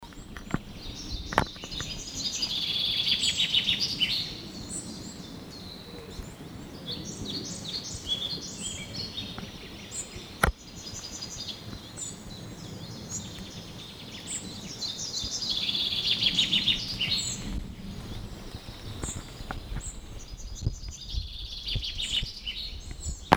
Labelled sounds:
Spotted Flycatcher (Muscicapa striata)
- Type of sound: song
- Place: Sint Odiliënberg, Roerdalen, Limburg, Netherlands
- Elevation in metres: 50
- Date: 2018-04-29 12:55